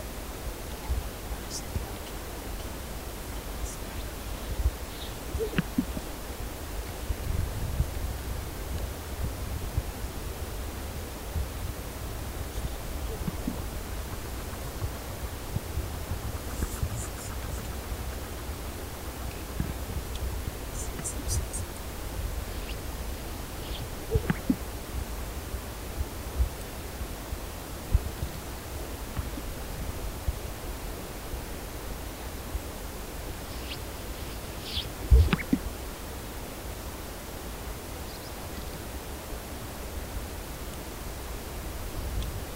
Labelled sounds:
Sage Grouse (Centrocercus urophasianus)
- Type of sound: Song?